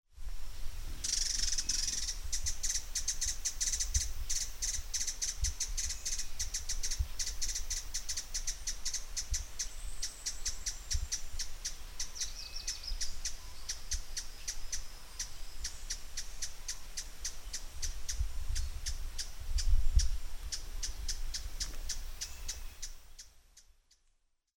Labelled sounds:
Rufous-tailed Hummingbird (Amazilia tzacatl)
- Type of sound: call
- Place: Reserva Mangaloma, Pichincha, Ecuador
- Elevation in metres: 705
- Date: 2012-07-09 11:55
- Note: In garden habitat near forest. This individual seemed to be defending a flowering bush